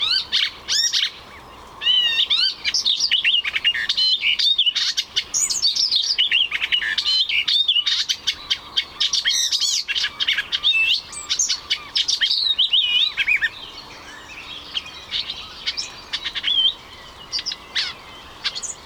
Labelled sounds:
Icterine Warbler (Hippolais icterina)
- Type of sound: song
- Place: Timrå, Timrå Municipality, Västernorrlands län, Sweden
- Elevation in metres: 0
- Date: 2020-06-03 02:00